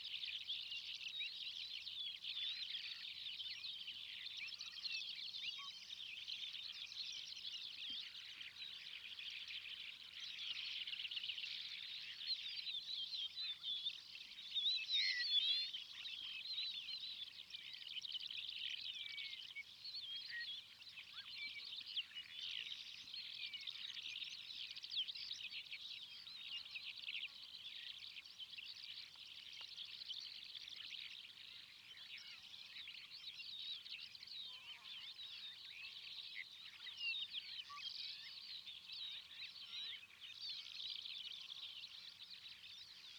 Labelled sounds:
Dupont's Lark (Chersophilus duponti)
- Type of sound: song